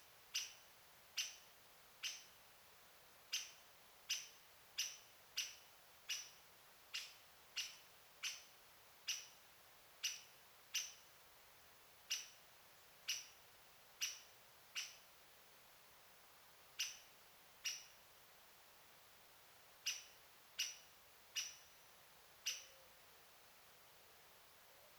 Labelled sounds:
Great Spotted Woodpecker (Dendrocopos major)